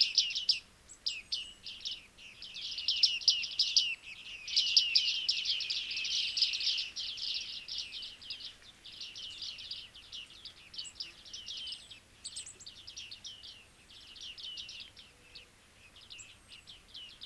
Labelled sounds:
Bearded Reedling (Panurus biarmicus)
- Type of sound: call